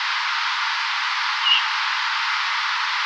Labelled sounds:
Veery (Catharus fuscescens)
- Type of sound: nocturnal flight call
- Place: Rahway, Union County, New Jersey, United States
- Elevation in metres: 10
- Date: 2021-05-02 18:00
- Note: NFC Suburb 8 hours recording time